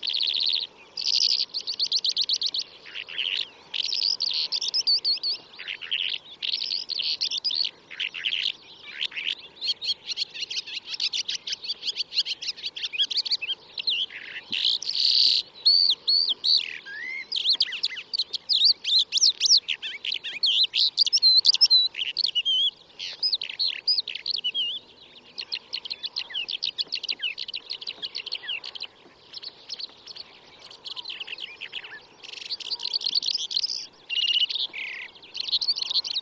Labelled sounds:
Calandra Lark (Melanocorypha calandra)